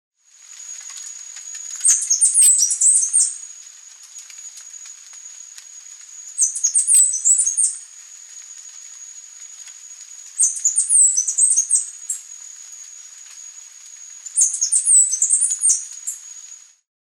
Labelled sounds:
Orange-billed Sparrow (Arremon aurantiirostris)
- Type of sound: song
- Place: Rio Palenque, Los Ríos 150 -, Ecuador
- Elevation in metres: 250
- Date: 1993-12-20